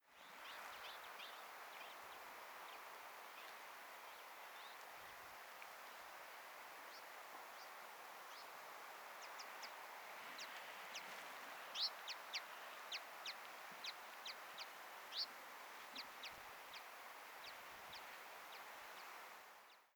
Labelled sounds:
Twite (Linaria flavirostris)
- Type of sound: flight call
- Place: Hel, Puck County, Pomeranian Voivodeship, Poland
- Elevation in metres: 0
- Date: 2021-10-23 15:45